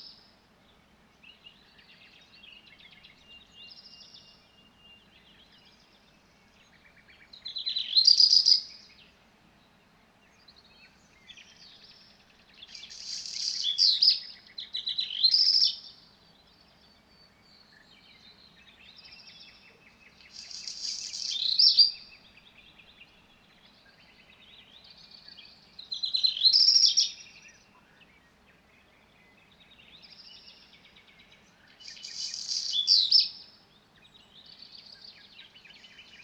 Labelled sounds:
Black Redstart (Phoenicurus ochruros)
- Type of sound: song